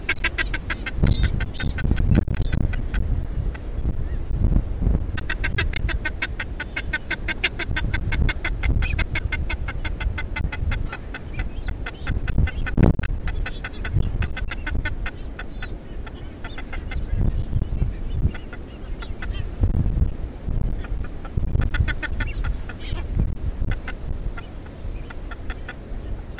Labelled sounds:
Masked Booby (Sula dactylatra)
- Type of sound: begging call, call
- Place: Tromelin Island, France
- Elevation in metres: 10
- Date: 2013-04-24 10:00